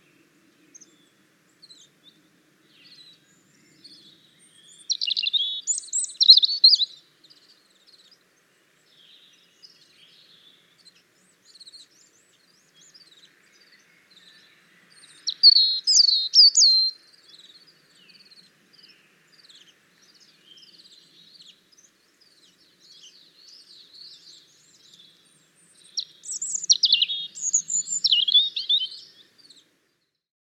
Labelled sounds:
European Robin (Erithacus rubecula)
- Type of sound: song